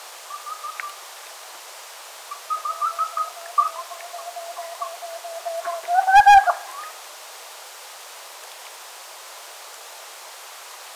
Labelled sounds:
Boreal Owl (Aegolius funereus)